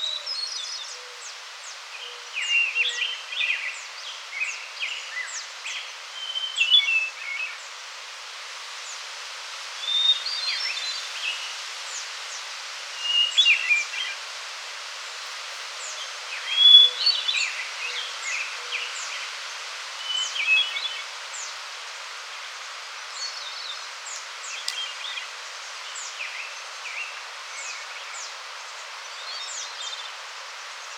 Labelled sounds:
Hermit Thrush (Catharus guttatus)